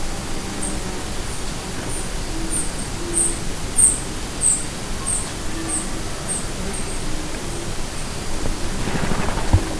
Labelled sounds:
Bronzy Inca (Coeligena coeligena)
- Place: Apa-Apa, La Paz, BO, Bolivia
- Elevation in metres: 2400
- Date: 2005-03-12 17:32
- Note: Habitat: Cloudforest. Weather: Clear. Perch height: flying overheadm. Id-ed by: Voice?. Sex of main vocalizer: ?. Number vocalizing: 1